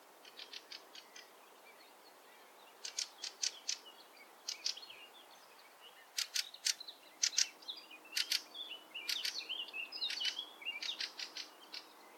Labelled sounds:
Fieldfare (Turdus pilaris)
- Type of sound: flight call
- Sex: male
- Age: adult
- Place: Nowy Sącz, Nowy Sącz, Małopolskie, Poland
- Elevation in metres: 280
- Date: 2022-05-31 19:00